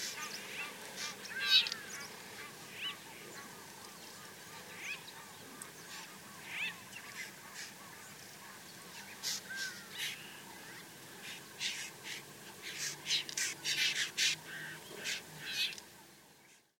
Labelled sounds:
Grey-rumped Swallow (Pseudhirundo griseopyga)